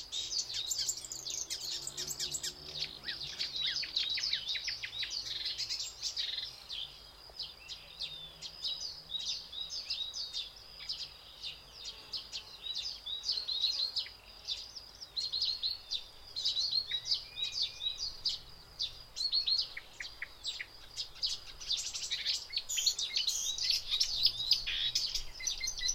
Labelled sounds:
Marsh Warbler (Acrocephalus palustris)
- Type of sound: song